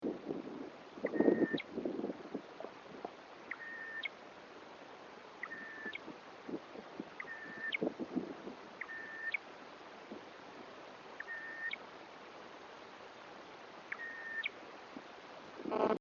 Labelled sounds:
Croaking Cisticola (Cisticola natalensis)
- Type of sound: song
- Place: Nairobi National Park (near Nairobi), Nairobi, Kenya
- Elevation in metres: 1600
- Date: 2015-04-12 09:00